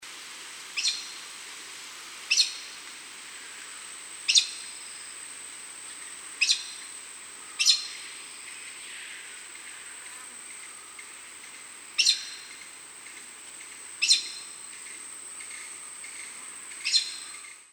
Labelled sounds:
Black-necked Aracari (Pteroglossus aracari)
- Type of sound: song
- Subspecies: aracari
- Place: Floresta Nacional do Tapajós, km67, Brazil
- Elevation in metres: 50
- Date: 2000-11-27 09:48